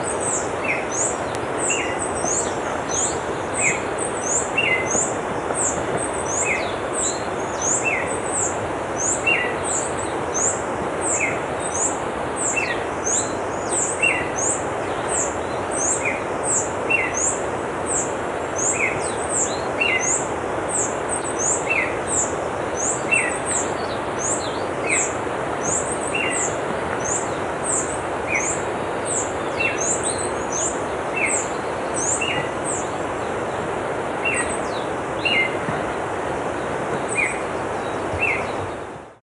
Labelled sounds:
Black-capped Hemispingus (Kleinothraupis atropileus)
- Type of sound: dawn song